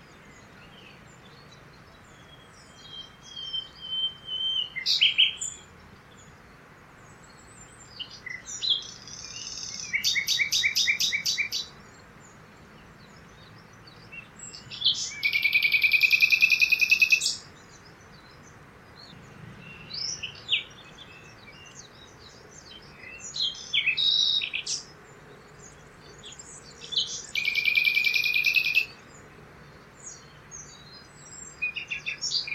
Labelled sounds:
Common Nightingale (Luscinia megarhynchos)
- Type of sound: song